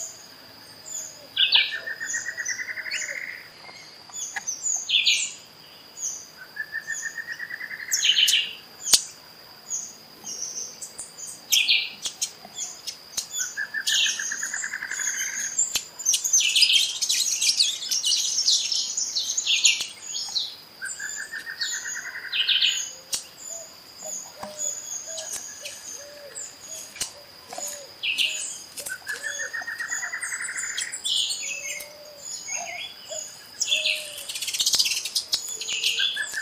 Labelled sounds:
Chestnut-vented Conebill (Conirostrum speciosum)